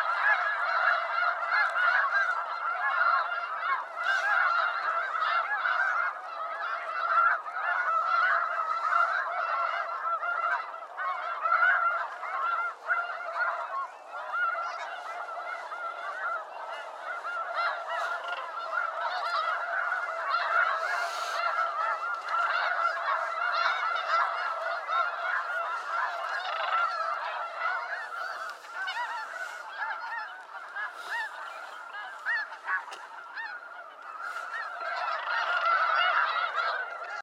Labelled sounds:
Snow Goose (Anser caerulescens)
- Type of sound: call